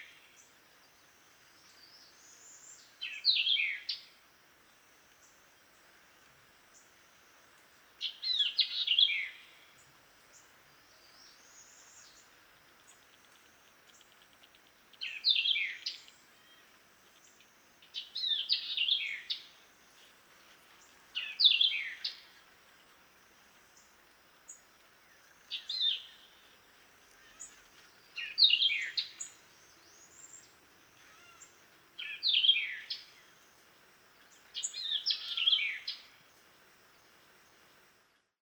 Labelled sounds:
White-eyed Vireo (Vireo griseus)
- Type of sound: song